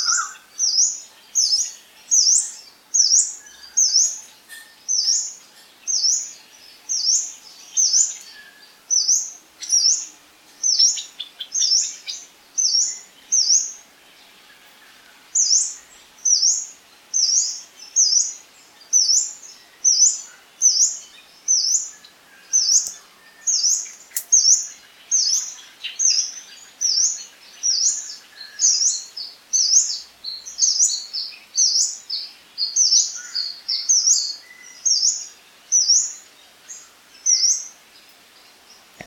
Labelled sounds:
Yellow-browed Warbler (Phylloscopus inornatus)
- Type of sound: call